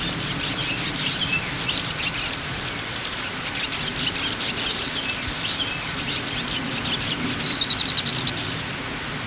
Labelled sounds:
Barn Swallow (Hirundo rustica)
- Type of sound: song
- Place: New Jersey (near Franklin Township), Somerset County, New Jersey, United States
- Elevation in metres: 30
- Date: 2020-06-12 08:00